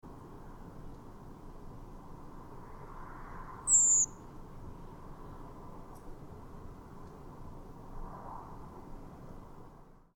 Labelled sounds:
Redwing (Turdus iliacus)
- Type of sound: nocturnal flight call
- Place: Pihlajamäki, Helsinki, Uusimaa, Finland
- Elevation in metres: 40
- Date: 2021-04-15 01:25